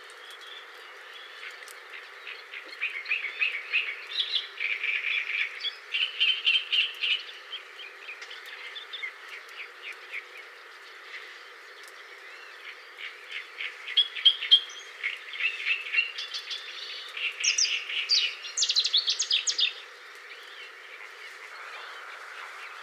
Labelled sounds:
Great Reed Warbler (Acrocephalus arundinaceus)
- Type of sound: song